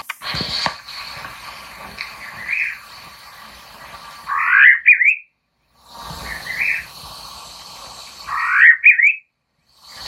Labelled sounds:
Malayan Laughingthrush (Trochalopteron peninsulae)
- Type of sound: song
- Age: adult
- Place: Close to the summit of Gunung Brinchang, Cameron Highlands, Pahang, Malaysia
- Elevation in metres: 1900
- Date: 2000-05-15 11:37
- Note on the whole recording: Except for removing the extraneous hissing sounds during recording, the recording was not modified at all. This species is endemic to the Thai-Malay Peninsula and is a monotypic species with no subspecies recognized. The individual was in a tangle of ferns on the slope beside the road. It was duetting with another individual nearby. The weather was bright and sunny except for intermittent periods of mist